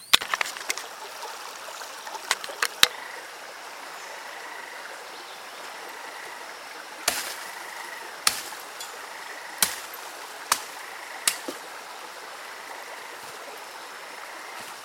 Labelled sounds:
Stiles's Tapaculo (Scytalopus stilesi)
- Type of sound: song
- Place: Vereda Salazar, Amalfi, Antioquia, Colombia
- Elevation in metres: 1600
- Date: 2016-03-12 08:00
- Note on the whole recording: One individual was heard on riparian vegetation singing for at least 3 minutes. Recording distance was aproximately 5 meters